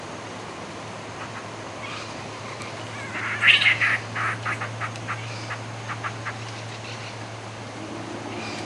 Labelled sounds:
Spotted Wren (Campylorhynchus gularis)
- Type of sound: canto?llamado?
- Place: Tacámbaro, Michoacán, Mexico
- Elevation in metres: 1500
- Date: 2012-08-23 09:11